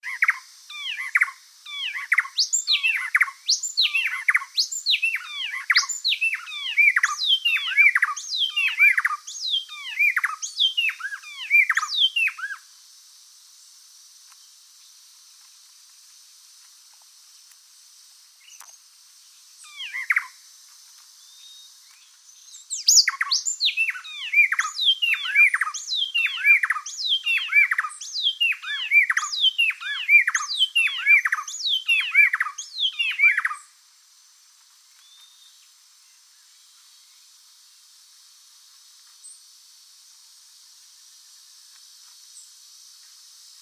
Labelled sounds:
Moustached Wren (Pheugopedius genibarbis)
- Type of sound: song
- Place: Reserva Ecológica de Guapi Açu (REGUA), RJ, Brazil
- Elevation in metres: 30
- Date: 2015-11-07 09:45
- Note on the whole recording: duet of same pair as XC288952